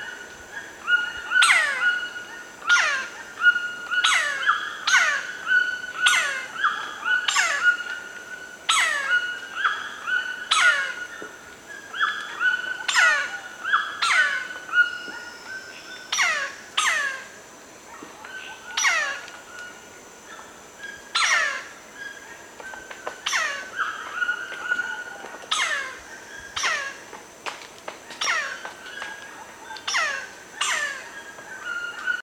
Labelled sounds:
Red-necked Woodpecker (Campephilus rubricollis)
- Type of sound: song